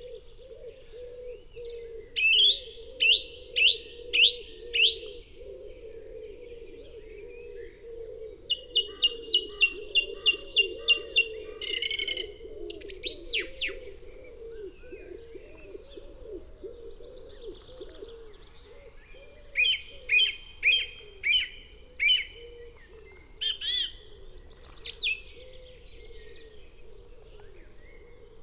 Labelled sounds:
Song Thrush (Turdus philomelos)